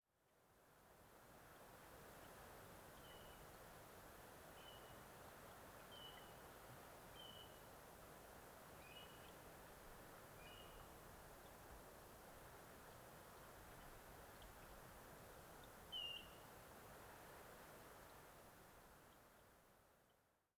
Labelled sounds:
European Golden Plover (Pluvialis apricaria)
- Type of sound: nocturnal flight call
- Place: Rùm, Highland Council, Scotland, United Kingdom
- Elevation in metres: 10
- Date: 2021-11-14 01:27